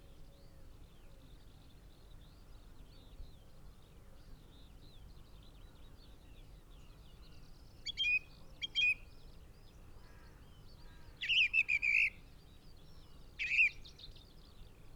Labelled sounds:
Song Thrush (Turdus philomelos)
- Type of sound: song